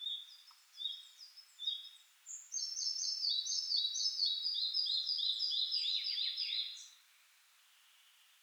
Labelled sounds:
Red-breasted Flycatcher (Ficedula parva)
- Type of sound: song
- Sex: male
- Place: Gmina Lutowiska (near Bereżki), Bieszczady County, Podkarpackie Voivodeship, Poland
- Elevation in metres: 650
- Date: 2020-05-25 13:20